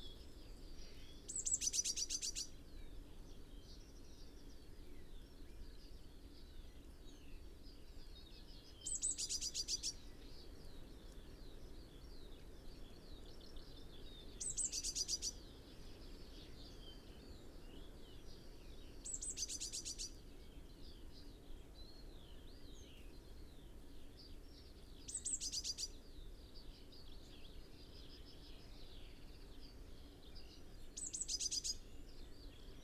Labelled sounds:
Eurasian Blue Tit (Cyanistes caeruleus)
- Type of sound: call